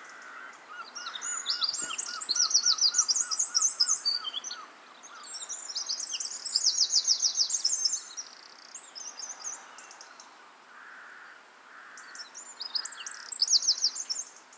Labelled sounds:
Eurasian Wren (Troglodytes troglodytes)
- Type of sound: song